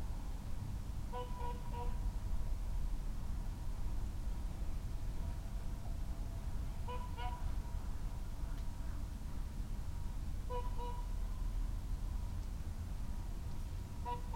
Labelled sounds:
Whooper Swan (Cygnus cygnus)